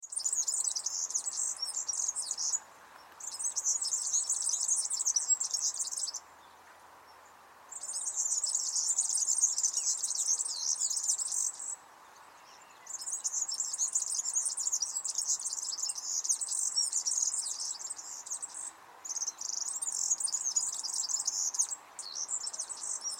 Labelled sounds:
European Serin (Serinus serinus)
- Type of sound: song
- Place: Handschuhsheimer Feld, (near Heidelberg), Baden-Württemberg, Germany
- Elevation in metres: 110
- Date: 2021-04-05 09:18